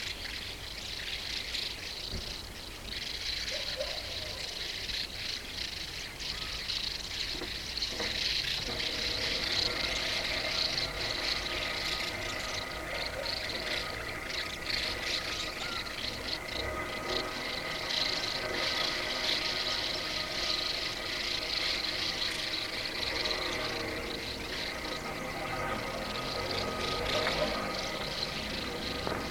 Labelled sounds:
Siberian House Martin (Delichon lagopodum)